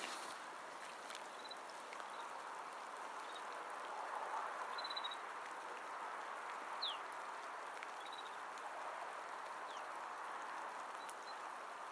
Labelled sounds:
Snow Bunting (Plectrophenax nivalis)
- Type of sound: flight call
- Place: Gordola, Locarno, Ticino, Switzerland
- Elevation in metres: 200
- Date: 2020-12-08 11:45
- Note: Recorded with IPhone, just a little cleaned by L.G